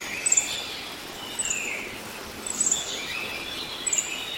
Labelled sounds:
Pale-billed Flowerpecker (Dicaeum erythrorhynchos)
- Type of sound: call
- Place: Kandy, Sri Lanka
- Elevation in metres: 600
- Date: 2014-12-11 06:30